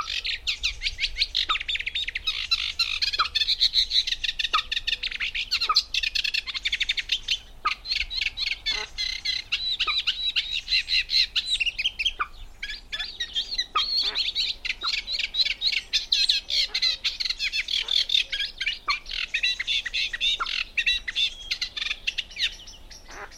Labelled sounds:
Eurasian Reed Warbler (Acrocephalus scirpaceus)
- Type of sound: song